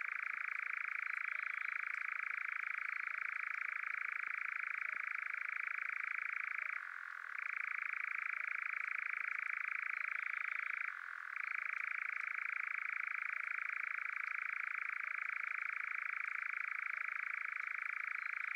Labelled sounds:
European Nightjar (Caprimulgus europaeus)
- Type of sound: song